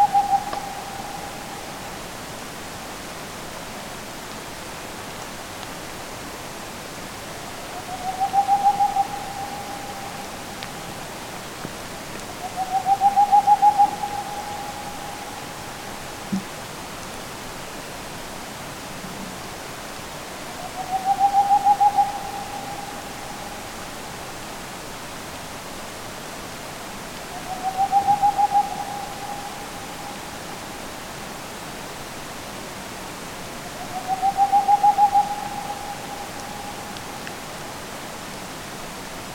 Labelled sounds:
Boreal Owl (Aegolius funereus)
- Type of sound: song